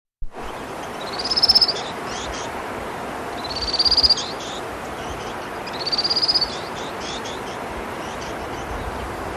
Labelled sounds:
White-chinned Thistletail (Asthenes fuliginosa)
- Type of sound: song
- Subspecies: plengei
- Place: Bosque Unchog, Huanuco, Peru
- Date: 2004-11-30